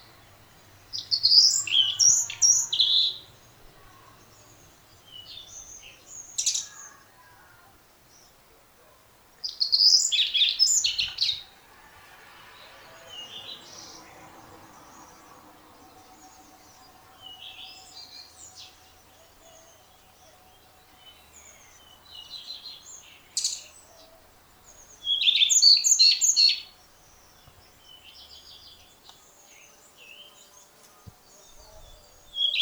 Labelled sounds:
Common Redstart (Phoenicurus phoenicurus)
- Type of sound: song